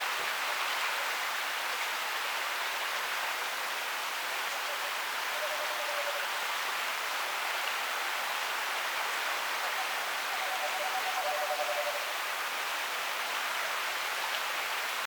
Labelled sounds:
Western Screech Owl (Megascops kennicottii)
- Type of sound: song
- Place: Little Belt Mountains, Dry Wolf Creek area, Judith Basin County, Montana, United States
- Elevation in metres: 1700
- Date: 2017-03-31 23:26
- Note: Pair dueting. Recording amplified